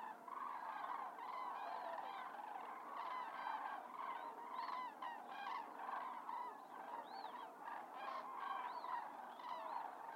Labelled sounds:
Common Crane (Grus grus)